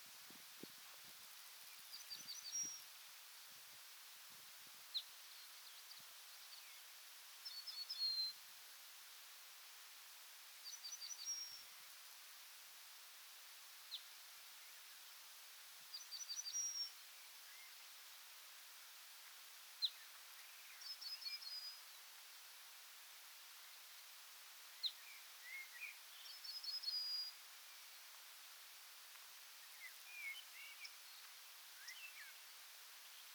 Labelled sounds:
Cretzschmar's Bunting (Emberiza caesia)
- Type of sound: song
- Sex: male
- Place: Ayvalık Adaları Tabiat Parkı, Ayvalık, Balıkesir, Turkey
- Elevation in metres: 10
- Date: 2016-04-09 17:30
- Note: Recorded using Nokia Lumia 635 with Audio Recorder HiFi app; edited with Audacity: high-pass filter and volume amplification